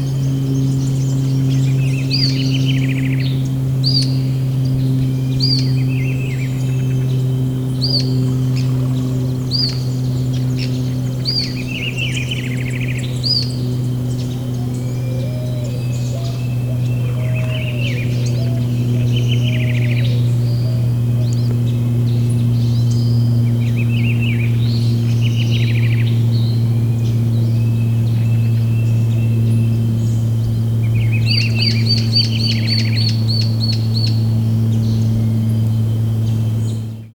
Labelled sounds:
Rough-legged Tyrannulet (Phyllomyias burmeisteri)